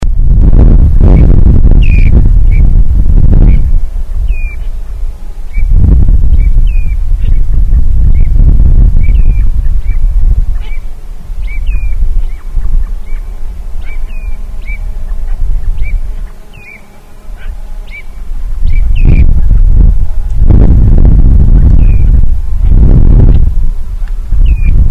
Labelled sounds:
Tawny Antpitta (Grallaria quitensis)
- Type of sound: song
- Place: Paramo de Sumapaz, Colombia
- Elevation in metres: 3200
- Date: 2008-12-25 07:00